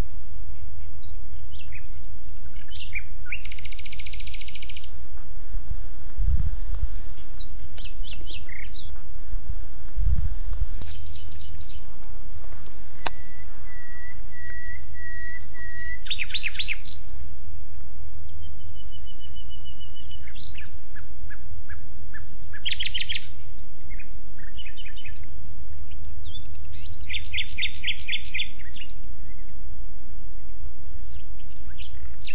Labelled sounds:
Common Nightingale (Luscinia megarhynchos)
- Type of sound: song